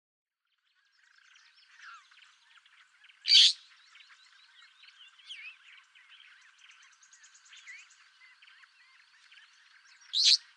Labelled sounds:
Red-bellied Parrot (Poicephalus rufiventris)
- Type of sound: call
- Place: South of Yabello, Ethiopia
- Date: 2015-12-15 8:00